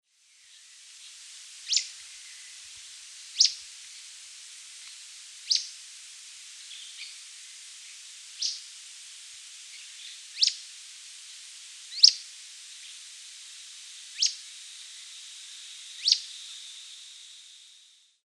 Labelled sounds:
Olivaceous Woodcreeper (Sittasomus griseicapillus)
- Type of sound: song
- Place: PP Cruce Caballero, Misiones, Argentina
- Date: 1989-12-14